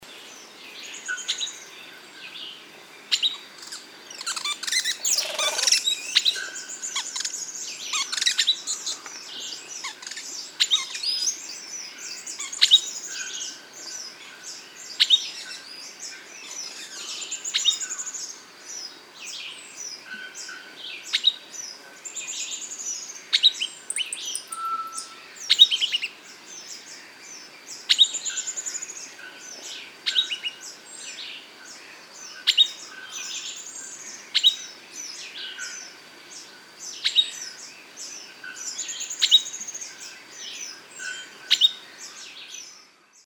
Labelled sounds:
Streaked Flycatcher (Myiodynastes maculatus)
- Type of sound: call, duet, song
- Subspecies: solitarius
- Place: Estrada da Graciosa, Paraná state, Brazil
- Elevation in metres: 875
- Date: 2002-12-02 09:50
- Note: Montane forest. This is Call A in our DVD-ROM 'Birds of Brazil'